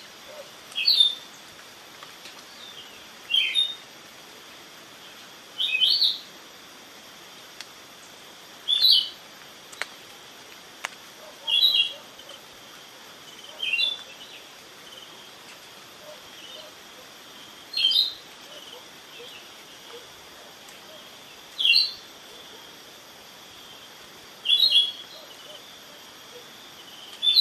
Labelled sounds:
Andean Solitaire (Myadestes ralloides)
- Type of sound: song